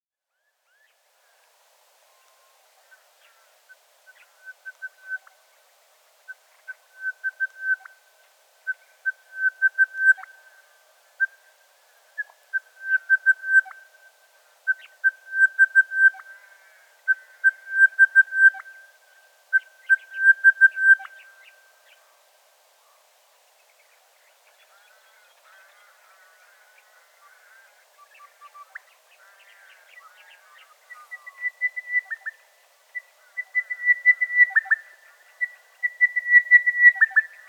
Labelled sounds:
Crested Bellbird (Oreoica gutturalis)
- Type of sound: song
- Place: Paroo Darling National Park, New South Wales, Australia
- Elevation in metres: 120
- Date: 2020-08-27 08:00